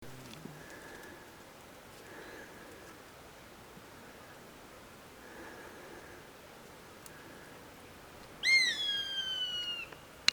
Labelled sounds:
Grey Hawk (Buteo plagiatus)
- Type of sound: song
- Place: Guanaja, Blue Trail, Honduras
- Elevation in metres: 160
- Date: 2016-11-22 09:30